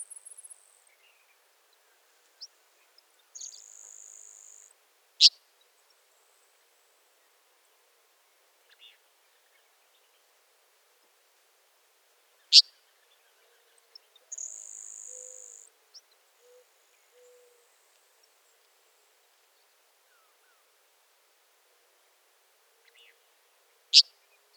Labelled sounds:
Eastern Meadowlark (Sturnella magna)
- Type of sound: call